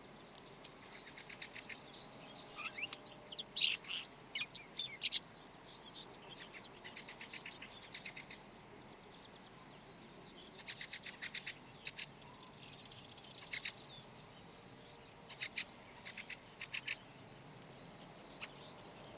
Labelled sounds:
Red-backed Shrike (Lanius collurio)